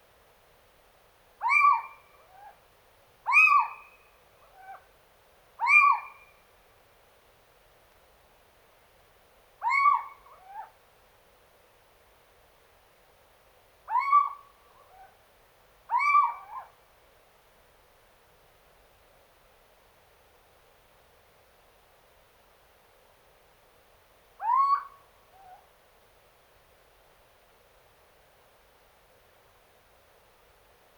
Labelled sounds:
Little Owl (Athene noctua)
- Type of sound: song